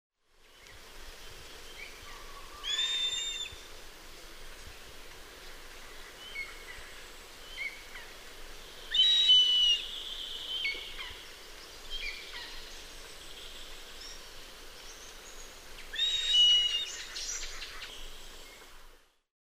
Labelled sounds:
Madagascar Harrier-Hawk (Polyboroides radiatus)
- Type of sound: call
- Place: Andasibe-Mantadia National Park, Toamasina, Madagascar
- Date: 2012-10-26 10:00